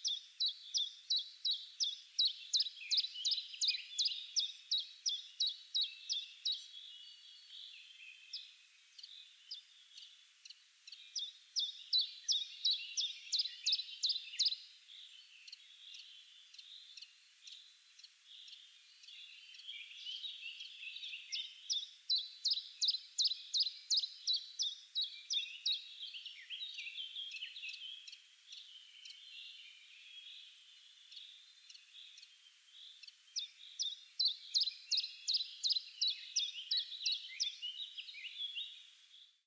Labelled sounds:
Common Chiffchaff (Phylloscopus collybita)
- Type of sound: song